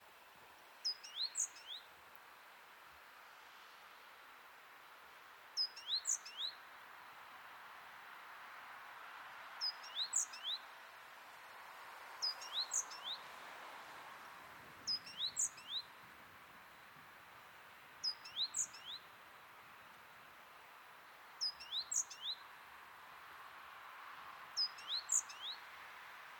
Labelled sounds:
Great Tit (Parus major)
- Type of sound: call
- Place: Groningen, Groningen, Groningen, Netherlands
- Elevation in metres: 0
- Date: 2023-03-02 15:30
- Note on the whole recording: Three part call with a middle part that sounds a little like a Long-tailed Tit